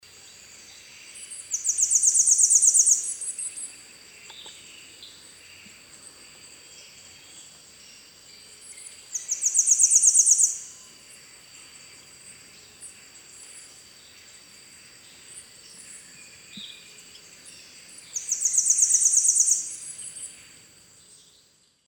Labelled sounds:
Temminck's Seedeater (Sporophila falcirostris)
- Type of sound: song
- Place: Paratí. Patrimônio, Brazil
- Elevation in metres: 50
- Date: 2003-11-10 07:11
- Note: Humid forest on the foothills of the coastal escarpment. In midstorey of a large tree draped with bamboo